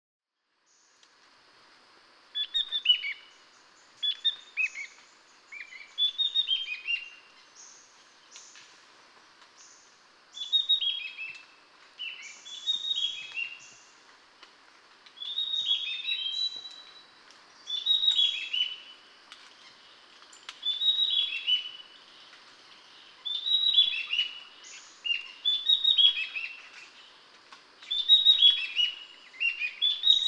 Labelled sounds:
Mountain Wren-Babbler (Gypsophila crassa)
- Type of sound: song
- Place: Mount Kinabalu lower slopes, Bukit Ular trail, Sabah, Borneo, Malaysia
- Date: 2017-02-05 11:00
- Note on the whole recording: Song and duet